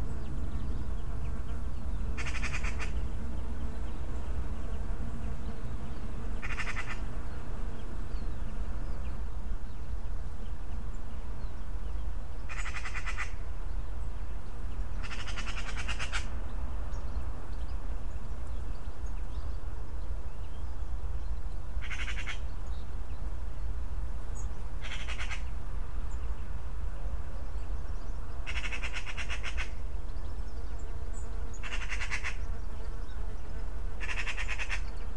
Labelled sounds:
Eurasian Magpie (Pica pica)
- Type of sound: call